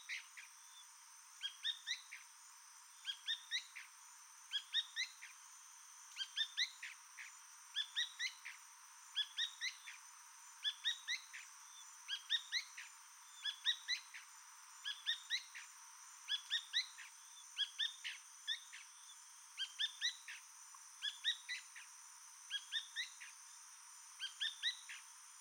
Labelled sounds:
Rufous-breasted Spinetail (Synallaxis erythrothorax)
- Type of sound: song